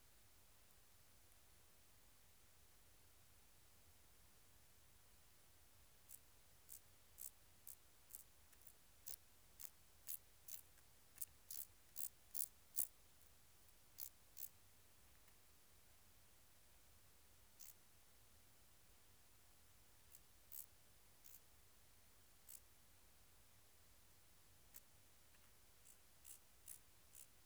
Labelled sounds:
Chorthippus apricarius
- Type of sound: courtship song